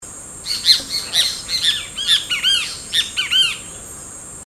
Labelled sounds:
Great Kiskadee (Pitangus sulphuratus)
- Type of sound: call, song
- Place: Finca San Jorge, Morelia/Caquetá, Colombia
- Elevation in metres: 240
- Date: 2020-03-13 07:00